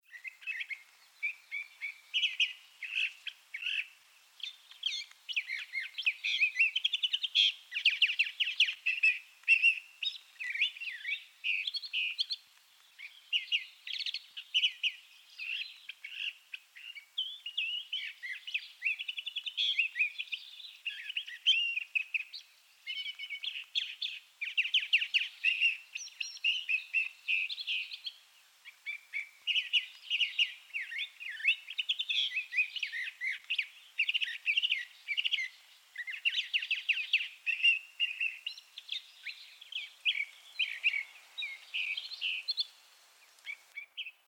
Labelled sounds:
Crissal Thrasher (Toxostoma crissale)
- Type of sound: song
- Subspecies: crissale
- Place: Cottonwood Campground, Big Bend NP, Brewster Co, TX, United States
- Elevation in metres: 650
- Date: 1997-04-27